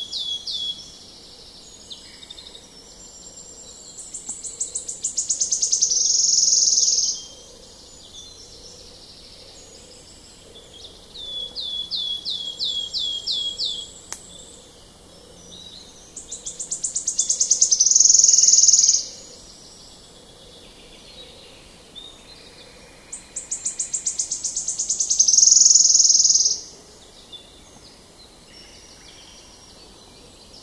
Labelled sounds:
Wood Warbler (Phylloscopus sibilatrix)
- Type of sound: song